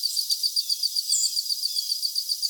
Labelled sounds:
White-throated Sparrow (Zonotrichia albicollis)
- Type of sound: flight call
- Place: Ernest Oros Nature Preserve, Avenel, New Jersey, United States
- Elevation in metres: 0
- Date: 2021-10-30 08:00